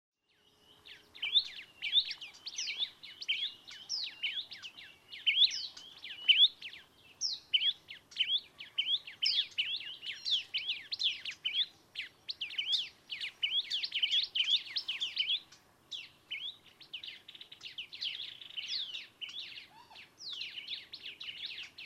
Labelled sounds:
Common Tailorbird (Orthotomus sutorius)
- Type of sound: call
- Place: Keoladeo National Park, Bharatpur, Rajasthan, India
- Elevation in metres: 170
- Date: 2019-02-19 10:00